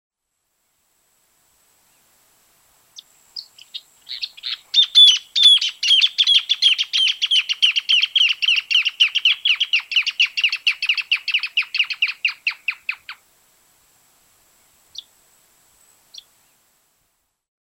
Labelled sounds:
Greater Thornbird (Phacellodomus ruber)
- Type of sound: duet, song
- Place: Jaukanigas, Las Garzas, norte de Santa Fe, Argentina